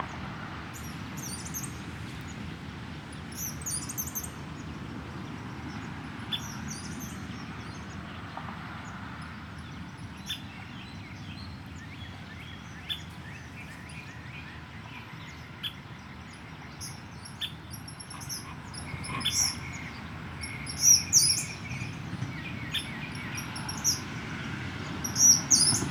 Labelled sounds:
Scissor-tailed Flycatcher (Tyrannus forficatus)
- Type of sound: call
- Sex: male
- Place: 10 (near Bossier City), Bossier Parish, Louisiana, United States
- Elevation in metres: 50
- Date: 2015-06-01 05:41
- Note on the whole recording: Fol XC323788 First call at :06 Male Scissor-tailed Fly now stops song, begins calling only as light grows, then relocates. Eastern Kingbird continues on with dawn song for a short while into increasing light. Typical behavior for both species. Volume increased during/while recording